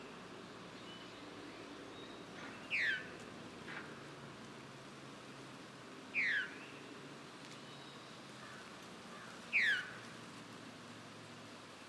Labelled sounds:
Veery (Catharus fuscescens)
- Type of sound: call
- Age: adult
- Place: Lancy Brook Wetlands Brookline / Mason, Hillsborough County, New Hampshire, United States
- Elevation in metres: 110
- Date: 2021-06-26 09:00